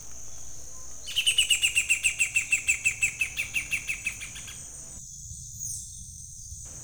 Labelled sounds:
Caribbean Hornero (Furnarius longirostris)
- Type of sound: song
- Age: adult
- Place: Cabure (near Caburé), Petit, Falcón, Venezuela
- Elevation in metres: 650
- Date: 2023-12-28 07:00